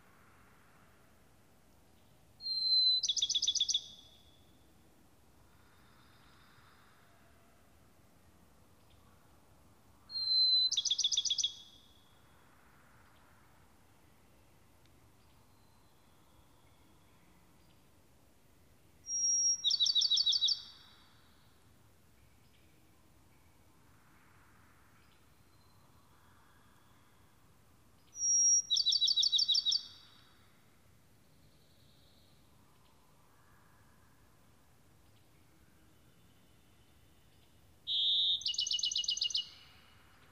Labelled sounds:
Bachman's Sparrow (Peucaea aestivalis)
- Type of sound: song